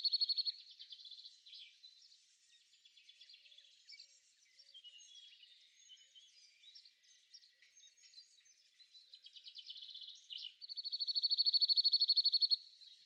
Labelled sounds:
Cirl Bunting (Emberiza cirlus)
- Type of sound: song